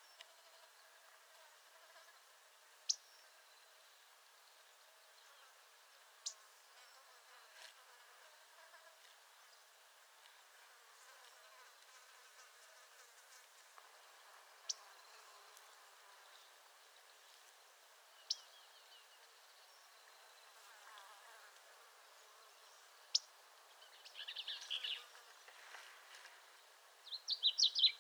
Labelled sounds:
Varied Bunting (Passerina versicolor)
- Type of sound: song